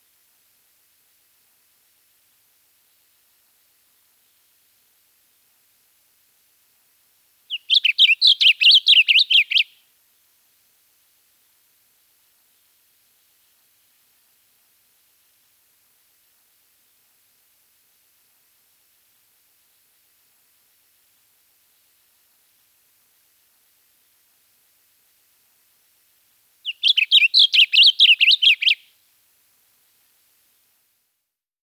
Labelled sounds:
Blue Grosbeak (Passerina caerulea)
- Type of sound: song